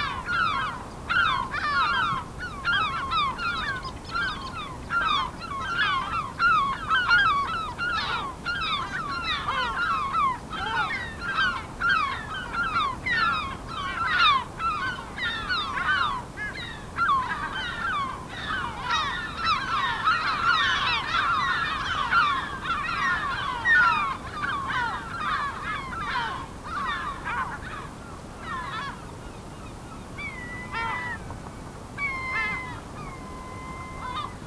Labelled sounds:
European Herring Gull (Larus argentatus)